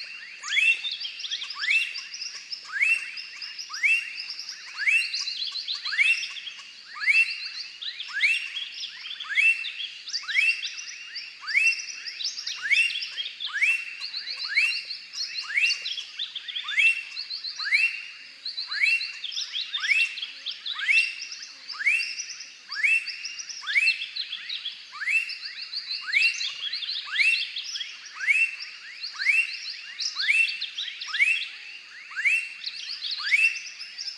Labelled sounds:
Blue-faced Honeyeater (Entomyzon cyanotis)
- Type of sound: song